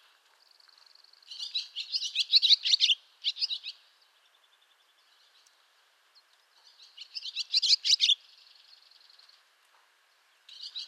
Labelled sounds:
Barn Swallow (Hirundo rustica)
- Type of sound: song